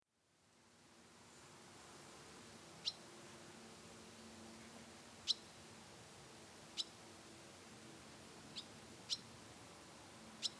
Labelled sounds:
Barn Swallow (Hirundo rustica)
- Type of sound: begging call, call, flight call, subsong
- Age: juvenile
- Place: Naturpark Stromberg-Heuchelberg, Baden-Württemberg, Germany
- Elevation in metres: 360
- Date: 2015-08-15
- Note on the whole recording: Juvenile Barn Swallow perched on apple tree, calling. Another juvenile joins first one, then an adult bird. Juvenile calls get more intense when parent birds come feeding (f.e. 2:04). Occasionally juvenile is subsinging (f.e. 6:15). Orchard, meadows, and farmland, surrounded by forest. Noon